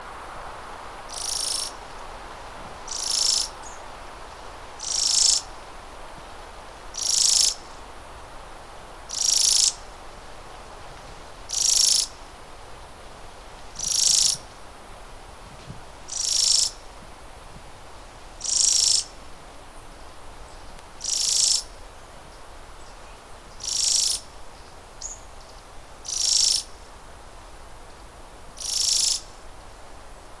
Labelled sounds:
Crescent-chested Warbler (Oreothlypis superciliosa)
- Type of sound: song
- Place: Cerro San Felipe (La Cumbre), Oaxaca 2600 -, Mexico
- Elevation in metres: 2800
- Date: 2001-03-21 11:00